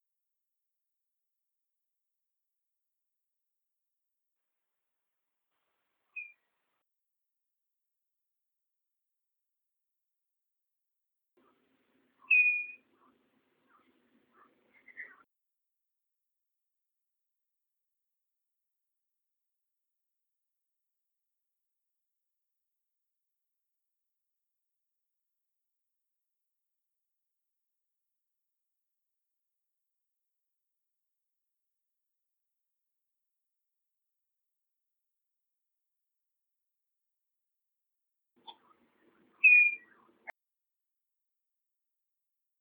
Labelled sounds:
Eurasian Scops Owl (Otus scops)
- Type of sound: song
- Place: Oisy-le-Verger, Pas-de-Calais, Nord-Pas-de-Calais, France
- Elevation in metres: 70
- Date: 2015-06-12 23:30